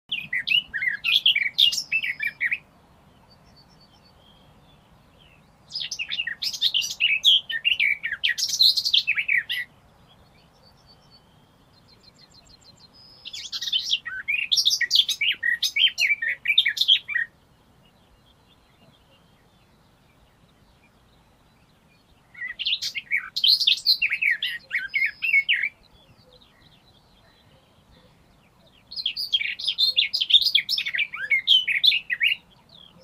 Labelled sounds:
Barred Warbler (Curruca nisoria)
- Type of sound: song
- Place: Oder-Spree (near Friedland), Brandenburg, Germany
- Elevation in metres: 60
- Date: 2015-06-04 06:45